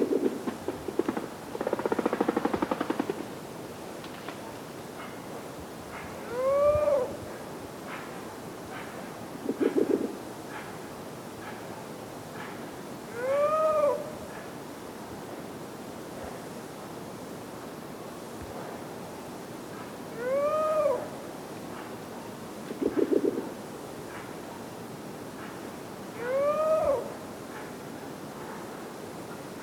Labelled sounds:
Tawny-browed Owl (Pulsatrix koeniswaldiana)